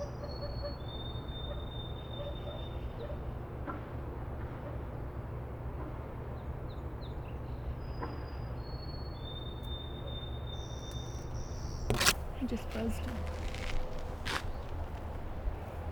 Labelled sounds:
White-throated Sparrow (Zonotrichia albicollis)
- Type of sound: song